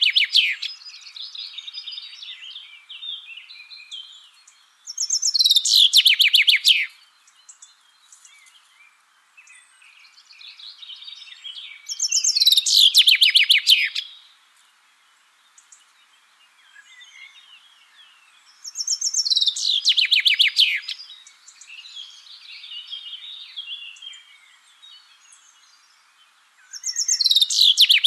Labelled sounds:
Common Chaffinch (Fringilla coelebs)
- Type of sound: song